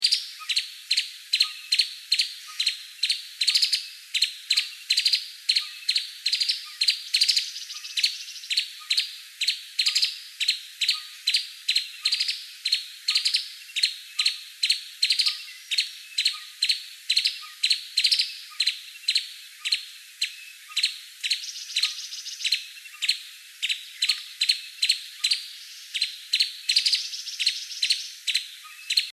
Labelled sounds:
Streaked Spiderhunter (Arachnothera magna)
- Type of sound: song
- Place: Cuc Phuong, Vietnam
- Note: Two birds chasing each other